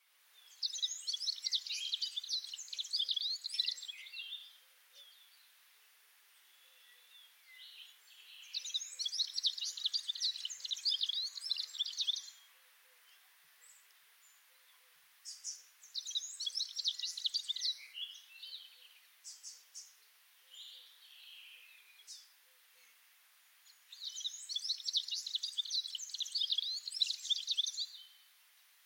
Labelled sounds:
Cape Canary (Serinus canicollis)
- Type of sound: song
- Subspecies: canicollis
- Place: Kirstenbosch Botanical Garden, Cape Town, Western Cape, South Africa
- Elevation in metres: 130
- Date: 2016-11-12 08:00